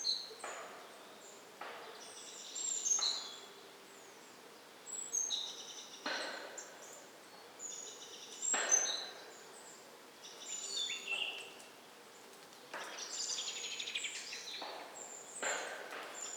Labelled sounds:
Great Tit (Parus major)
- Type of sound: call